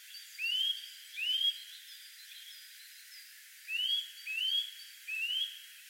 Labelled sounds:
Eurasian Nuthatch (Sitta europaea)
- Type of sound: call, song
- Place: Oud Zuilen, Maarssen, Utrecht, Netherlands
- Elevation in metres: 0
- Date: 2012-02-29 14:00